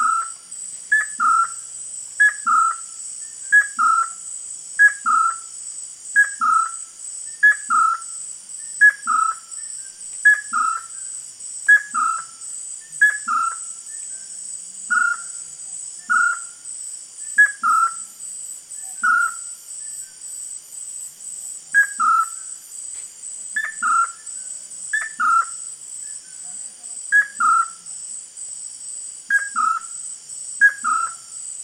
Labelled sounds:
Chestnut-headed Crake (Rufirallus castaneiceps)
- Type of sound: song